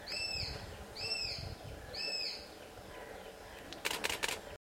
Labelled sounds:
Besra (Accipiter virgatus)
- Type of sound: call
- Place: Hill Forest (near Abhapur), Sabarkatha, Gujarat, India
- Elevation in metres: 320
- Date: 2014-08-26 09:30
- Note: This call was recorded in broad leaved, deciduous forests near the Harnav River at the foothills of aravali range. I have taken the shot of the bird, which resembled shikra only the thing was that it was much smaller and darker than shikra. Habitat : The habitat is dense deciduous forest, hilly terrain. Plummage : 1. Back - Dark Chocolate colored 2. A bold mesial strip on the throat 3. Throat and chin white 4. upper breast streaked 5. lower breast and abdomen also streaked, but faintly barred 6. a prominent white brow 7. Skin near the eye faint yellow 8. Front side mainly spotted (heart Shaped), thighs also spotted Behaviour 1. The bird was making this call mostly 3 times (Thcew-thchew-thchew) and went silent for a while. 2. Was very shy, I had to take a cover of shrubs to avoid eye contact. 3. Bird flies away as soon as there was eye contact